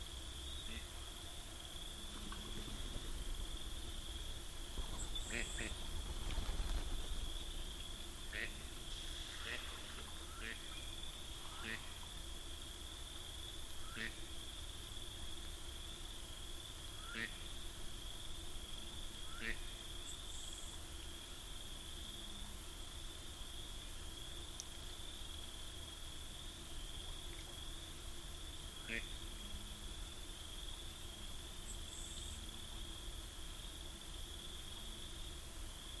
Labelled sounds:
Gadwall (Mareca strepera)
- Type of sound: call
- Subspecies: strepera
- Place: Foam Lake No. 276 (near Margo), Division No. 10, Saskatchewan, Canada
- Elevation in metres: 550
- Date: 2014-06-19 22:00